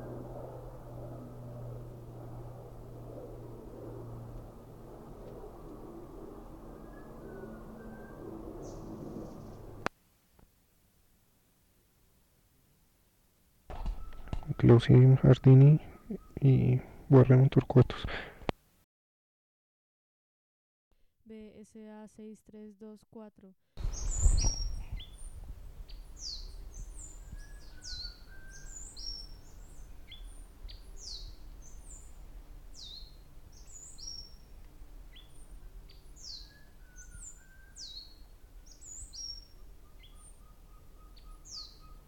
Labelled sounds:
Grey-browed Brushfinch (Arremon assimilis)